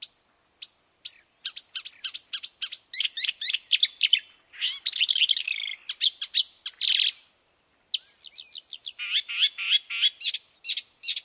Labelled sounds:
Marsh Warbler (Acrocephalus palustris)